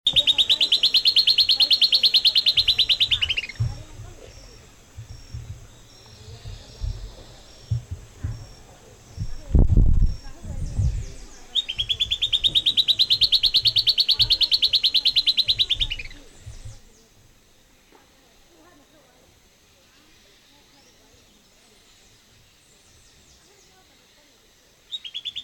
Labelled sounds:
Silvered Antbird (Sclateria naevia)